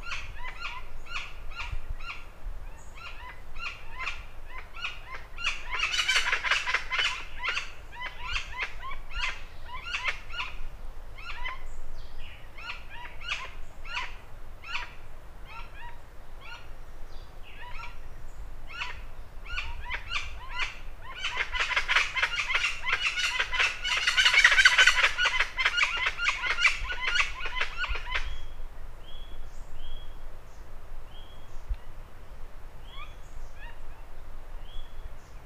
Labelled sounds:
Rufous-vented Chachalaca (Ortalis ruficauda)
- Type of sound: song
- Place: San Isidro (Predio Corponor), vereda El Tabiro, San Cayetano, Norte de Santander, Colombia
- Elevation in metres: 380
- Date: 2009-12-16 06:00
- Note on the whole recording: BSA 708